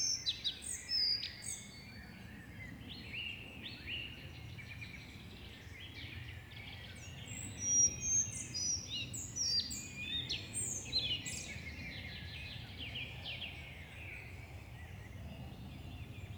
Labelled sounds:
Collared Flycatcher (Ficedula albicollis)
- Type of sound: song